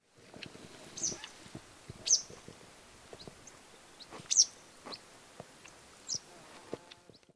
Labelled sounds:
Eastern Yellow Wagtail (Motacilla tschutschensis)
- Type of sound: call
- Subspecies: plexa
- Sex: female
- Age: adult
- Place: Taymylyr, Bulunsky District, Sakha Republic, Russian Federation
- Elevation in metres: 20
- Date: 2016-07-06 15:00